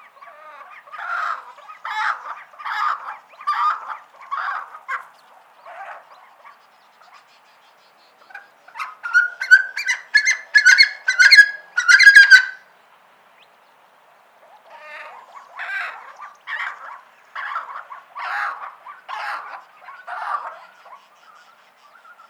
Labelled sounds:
Cape Spurfowl (Pternistis capensis)